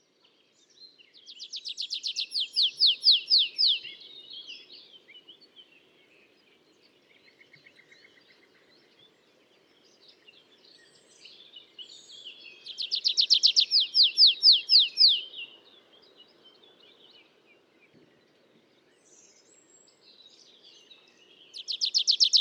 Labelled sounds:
Tree Pipit (Anthus trivialis)
- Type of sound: song
- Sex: male
- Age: adult
- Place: near Sainte-Colombe, Côte-d'Or, Bourgogne-Franche-Comté, France
- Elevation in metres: 460
- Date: 2020-05-02 09:00